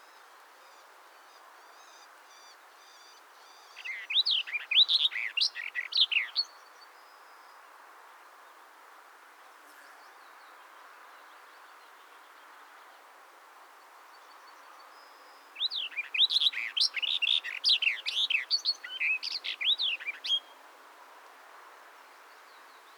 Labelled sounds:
Barred Warbler (Curruca nisoria)
- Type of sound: song